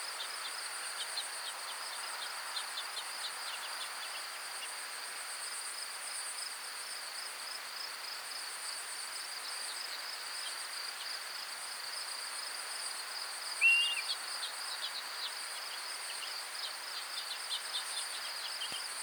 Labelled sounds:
Ferruginous Hawk (Buteo regalis)
- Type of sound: begging call
- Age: juvenile
- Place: Big Butter Creek Lane, Morrow County, Oregon, United States
- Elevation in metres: 440
- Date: 2022-06-15 15:20